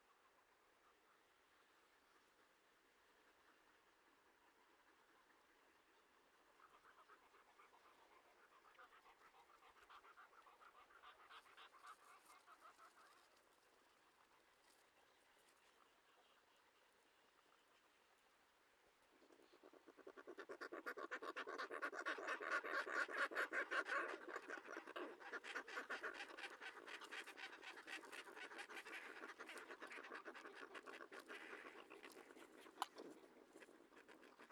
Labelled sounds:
Antarctic Petrel (Thalassoica antarctica)